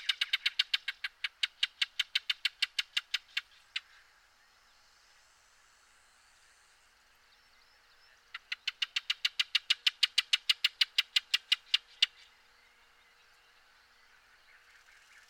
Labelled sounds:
Cactus Wren (Campylorhynchus brunneicapillus)
- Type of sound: call